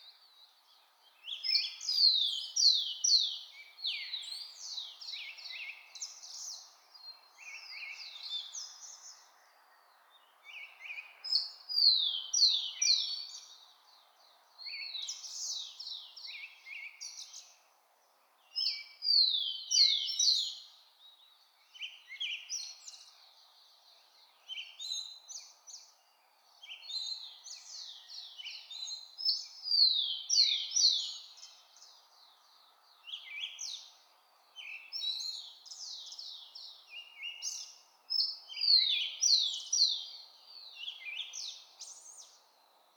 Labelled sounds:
Rufous-collared Sparrow (Zonotrichia capensis)
- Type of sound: song